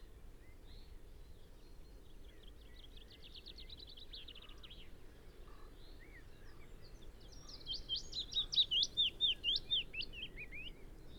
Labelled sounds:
Willow Warbler (Phylloscopus trochilus)
- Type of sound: song